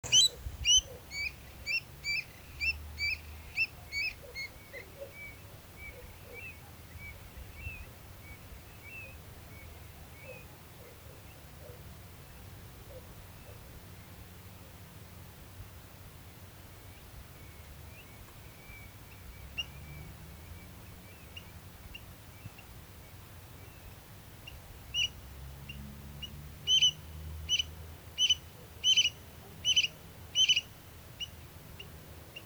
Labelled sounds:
Eurasian Stone-curlew (Burhinus oedicnemus)
- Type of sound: alarm call, call
- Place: Xylotymvou, Akrotiri and Dhekelia, Cyprus
- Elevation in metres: 70
- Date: 2018-02-25 00:55